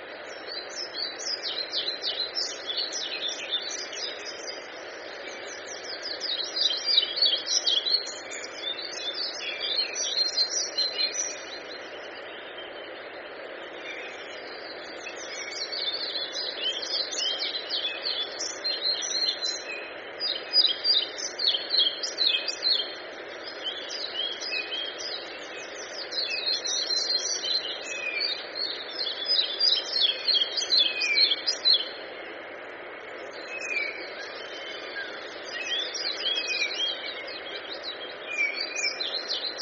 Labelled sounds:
European Pied Flycatcher (Ficedula hypoleuca)
- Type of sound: song